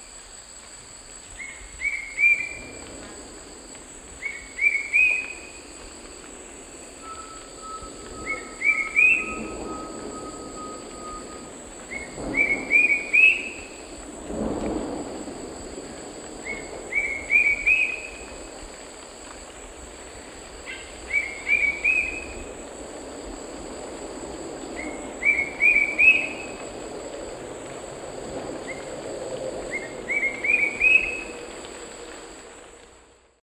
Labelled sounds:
Bright-rumped Attila (Attila spadiceus)
- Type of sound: song